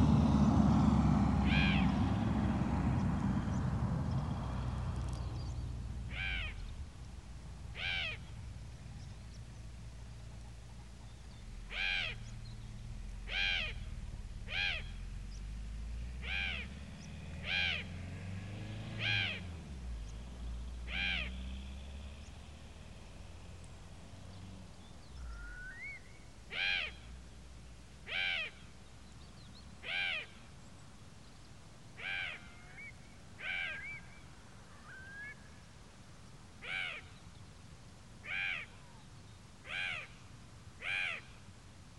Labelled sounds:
Northern Raven (Corvus corax)
- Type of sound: call